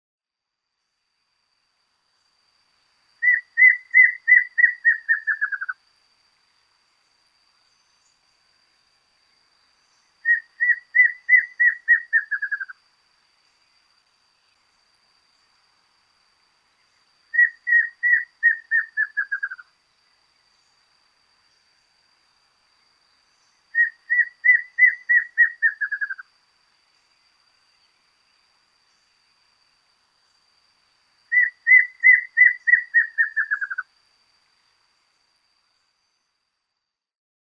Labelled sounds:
Plain Antvireo (Dysithamnus mentalis)
- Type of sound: song
- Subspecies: mentalis
- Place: Yacutinga Lodge, Andresito, Misiones, Argentina
- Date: 2003-03-19